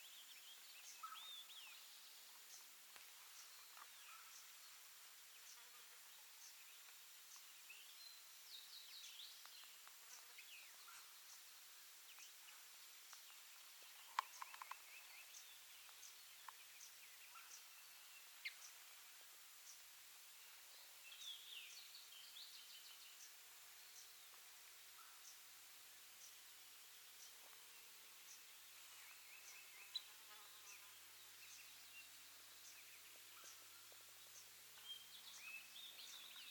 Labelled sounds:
Townsend's Solitaire (Myadestes townsendi)
- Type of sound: song